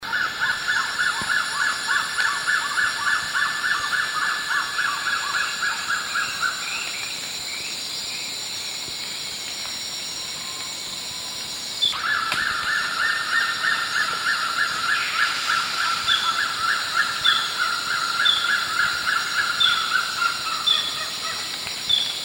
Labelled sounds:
Bushy-crested Hornbill (Anorrhinus galeritus)
- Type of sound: call
- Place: Khao Nor Chuchi, trail B, Thailand
- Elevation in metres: 60
- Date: 1988-05-03 12:45
- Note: Two birds high up in trees at edge of tall, secondary forest near Emerald Pool. After rain